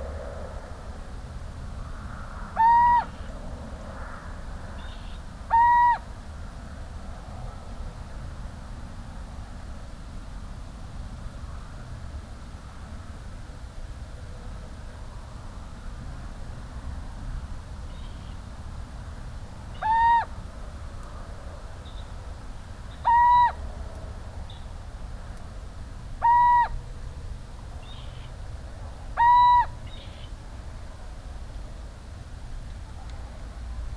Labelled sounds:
Little Owl (Athene noctua)